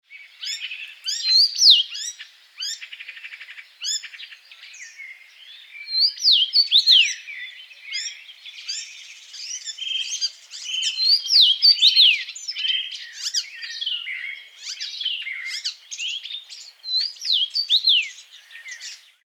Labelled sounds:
Common Rosefinch (Carpodacus erythrinus)
- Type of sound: song
- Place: Zales'ye, Pruzhany District, Brest Region, Belarus
- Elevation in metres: 160
- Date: 2019-05-23